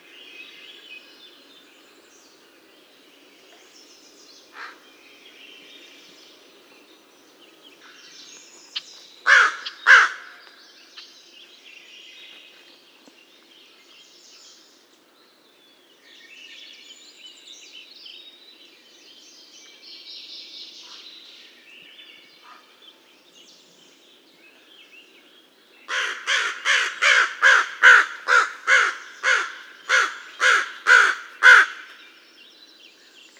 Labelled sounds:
American Crow (Corvus brachyrhynchos)
- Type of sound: call